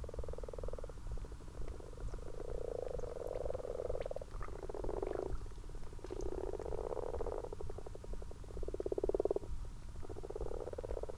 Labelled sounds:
Common Frog (Rana temporaria)
- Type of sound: advertisement call